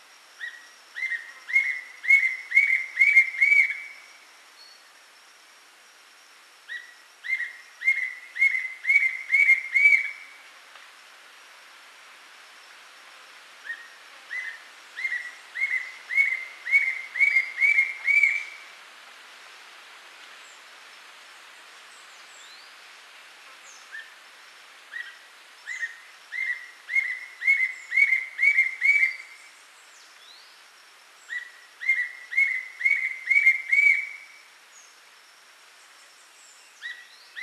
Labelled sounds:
Bright-rumped Attila (Attila spadiceus)
- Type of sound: song